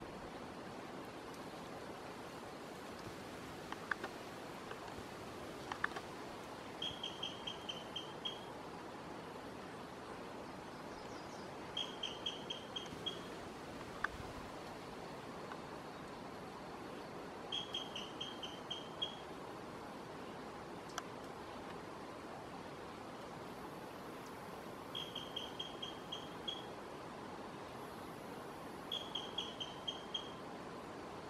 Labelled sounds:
Scale-crested Pygmy Tyrant (Lophotriccus pileatus)
- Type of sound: song
- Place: Patoyaco San Francisco, Putumayo, Colombia
- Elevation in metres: 1900
- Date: 2015-09-29 10:30
- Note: Gracias a Dan lane y oswaldo por confirmar a mi duda